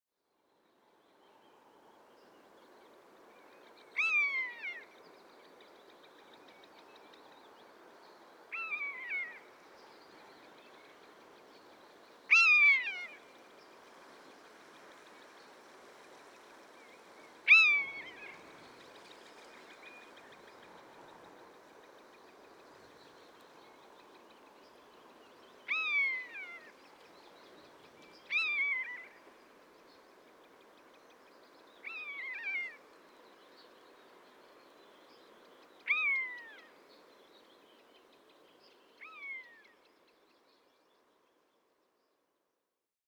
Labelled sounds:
Common Buzzard (Buteo buteo)
- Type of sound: alarm call
- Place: Eskilmossen, Almnäs Hjo Västra Götalands län, Sweden
- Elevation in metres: 220
- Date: 2016-05-18 15:25
- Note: Green Sandpiper alarm in background